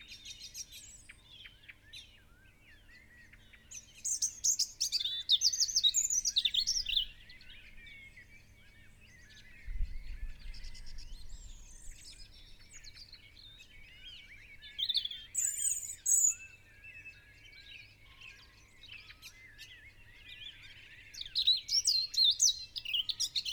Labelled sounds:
European Robin (Erithacus rubecula)
- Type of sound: song